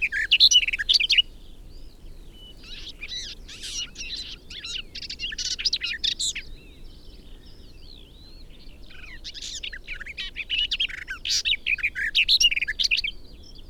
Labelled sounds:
Garden Warbler (Sylvia borin)
- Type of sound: song